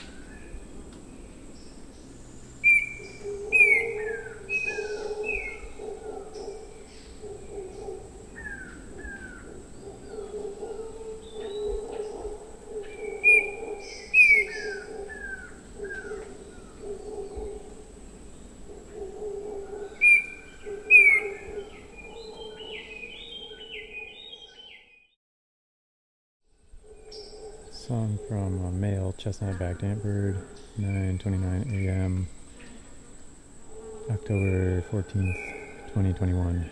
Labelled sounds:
Chestnut-backed Antbird (Poliocrania exsul)
- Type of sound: song